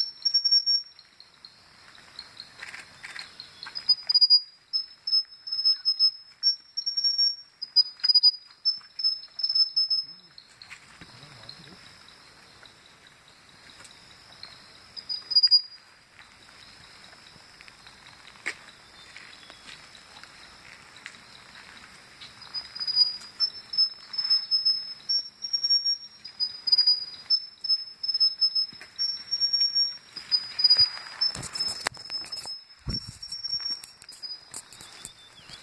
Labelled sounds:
Spotted Elachura (Elachura formosa)
- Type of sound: song